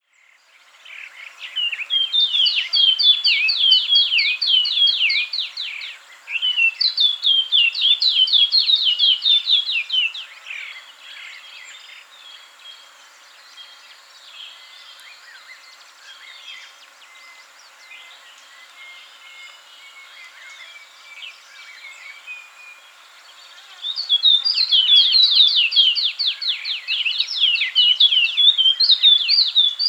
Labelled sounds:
Spot-throated Babbler (Pellorneum albiventre)
- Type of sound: duet, song
- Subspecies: cinnamomeum
- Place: KM34.5 Ridge Fork, Doi Inthanon National Park, Thailand
- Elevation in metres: 1600
- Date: 2021-03-25 07:37